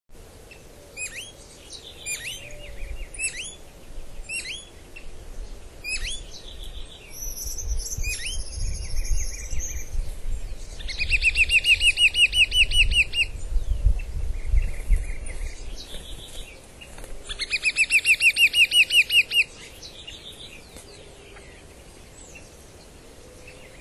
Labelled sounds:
Green-backed Becard (Pachyramphus viridis)
- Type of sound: song
- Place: Alrededores Paso Centurión, Cerro Largo, Uruguay
- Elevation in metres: 70
- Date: 2015-11-02 07:30